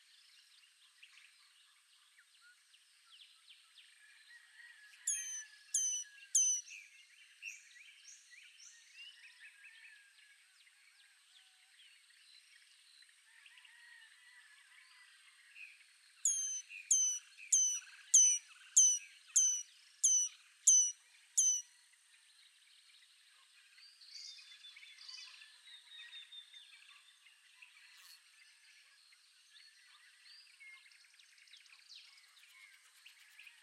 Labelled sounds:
Violet-crowned Hummingbird (Leucolia violiceps)
- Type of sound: song